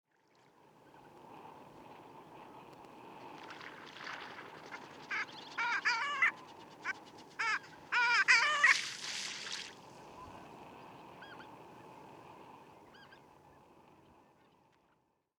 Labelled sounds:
Long-tailed Duck (Clangula hyemalis)
- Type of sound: song
- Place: Barrow, North Slope Borough, Alaska, United States
- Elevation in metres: 0
- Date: 2017-06-14 22:48